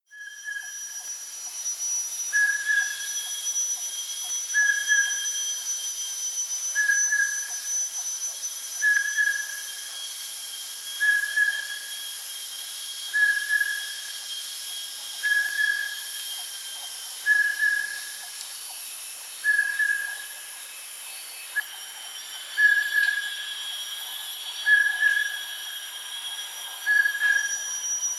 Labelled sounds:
Moustached Hawk-Cuckoo (Hierococcyx vagans)
- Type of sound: song
- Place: Taman Negara National Park, Malaysia
- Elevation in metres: 110
- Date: 1988-02-26 12:30